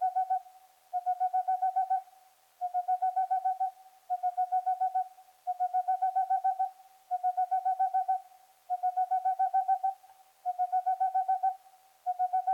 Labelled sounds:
Boreal Owl (Aegolius funereus)
- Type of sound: song